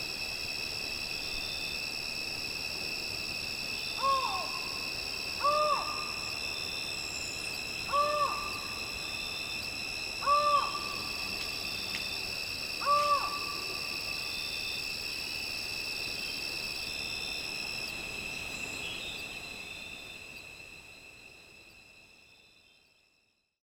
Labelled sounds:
Collared Forest Falcon (Micrastur semitorquatus)
- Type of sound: song